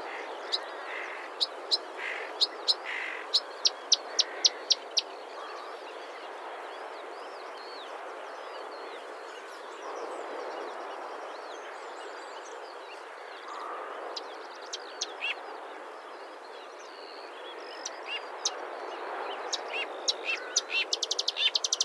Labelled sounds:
Marsh Warbler (Acrocephalus palustris)
- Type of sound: song